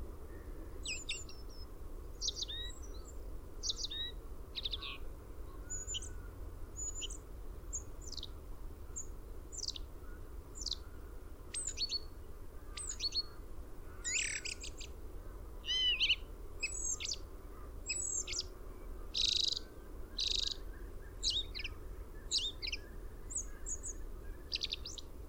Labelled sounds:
Common Blackbird (Turdus merula)